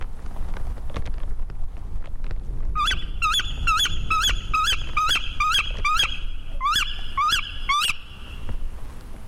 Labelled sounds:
Tawny Owl (Strix aluco)
- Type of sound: call
- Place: Fléron, Liège, Wallonie, Belgium
- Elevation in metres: 200
- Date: 2022-08-17 01:23